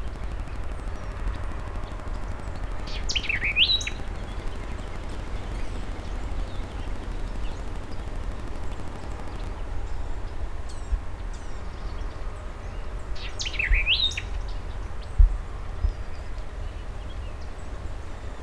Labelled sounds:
White-eyed Vireo (Vireo griseus)
- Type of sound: song